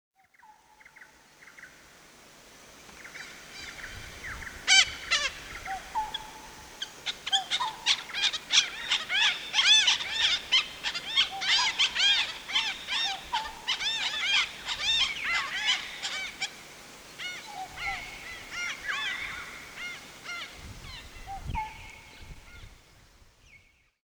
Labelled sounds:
Red-breasted Parakeet (Psittacula alexandri)
- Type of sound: call
- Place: Seima Biodiversity Conservation Area, Cambodia
- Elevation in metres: 400